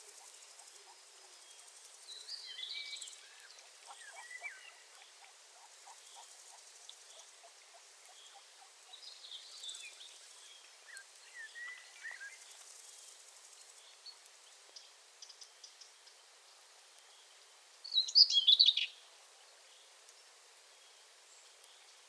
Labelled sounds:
Common Whitethroat (Curruca communis)
- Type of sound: song